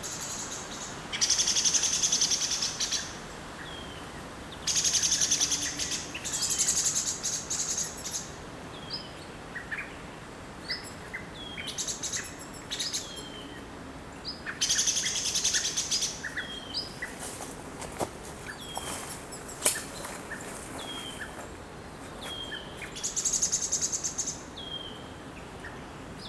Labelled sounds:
Song Thrush (Turdus philomelos)
- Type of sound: alarm call